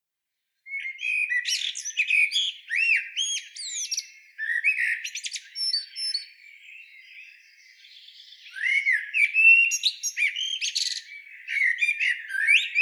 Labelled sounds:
Common Blackbird (Turdus merula)
- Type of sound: song
- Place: Essen-Werden, Ruhrgebiet, Nordrhein-Westfalen, Germany
- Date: 2017-06-15 04:36